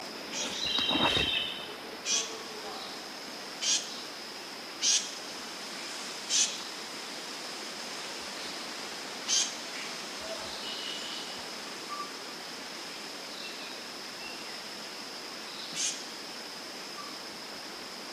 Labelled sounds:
Flame-eared Honeyeater (Lichmera flavicans)
- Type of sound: artamus-like fishk
- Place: Ochalafai, Bauro, Lautem, East Timor
- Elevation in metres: 380
- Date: 2005-08-29 08:30
- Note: Has a wide range of vocalisations